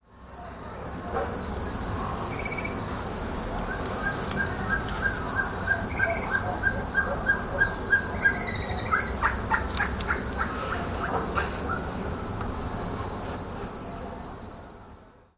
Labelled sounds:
Ferruginous Pygmy Owl (Glaucidium brasilianum)
- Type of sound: alarm call, flight call, song
- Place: Xalapa Enríquez, Xalapa, Veracruz, Mexico
- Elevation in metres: 1400
- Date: 2016-08-08 19:10
- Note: Una pareja perchada en la parte alta de un árbol de Haya. Los llamados corresponde a un individuo y el "canto"a otro. Estos llamados fueron emitidos al vuelo. Hábitat: Zona periurbana, al borde del Parque El Haya. Código: GlaucidiumbrasilianumpairHAYA003093